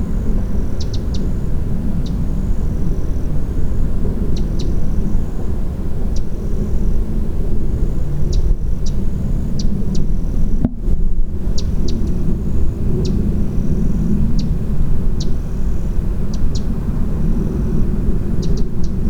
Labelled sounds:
Sedge Wren (Cistothorus stellaris)
- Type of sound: call